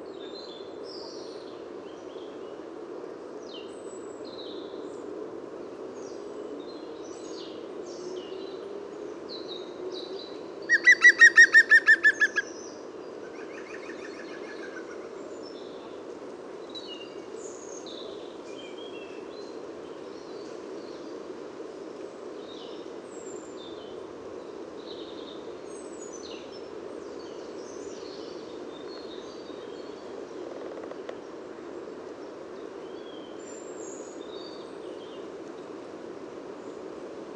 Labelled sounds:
European Green Woodpecker (Picus viridis)
- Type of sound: song